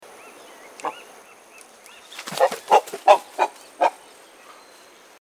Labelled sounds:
Bare-throated Tiger Heron (Tigrisoma mexicanum)
- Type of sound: call
- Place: Cocodrilario de San Blas, Nayarit, Mexico
- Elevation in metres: 20
- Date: 2015-04-09 14:51